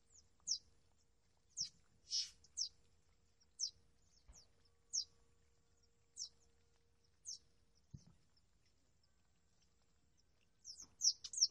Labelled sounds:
Black-headed Weaver (Ploceus melanocephalus)